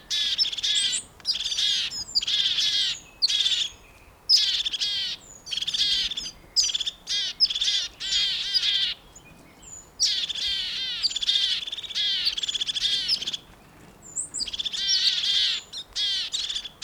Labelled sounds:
Willow Tit (Poecile montanus)
- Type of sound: alarm call